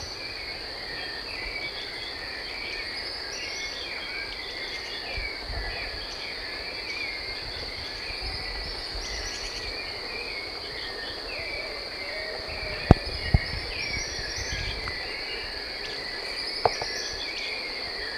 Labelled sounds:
Coopmans's Elaenia (Elaenia brachyptera)
- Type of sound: call, dawn song
- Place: Mindo (near San Carlos), Cantón San Miguel de Los Bancos, Pichincha, Ecuador
- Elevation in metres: 1300
- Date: 2022-12-28 05:57